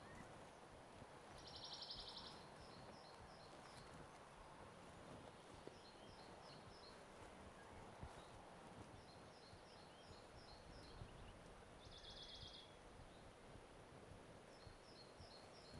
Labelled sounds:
Western Bonelli's Warbler (Phylloscopus bonelli)
- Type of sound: song
- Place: Neuville-sur-Seine, Aube, Grand Est, France
- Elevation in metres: 300
- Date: 2018-06-17 06:00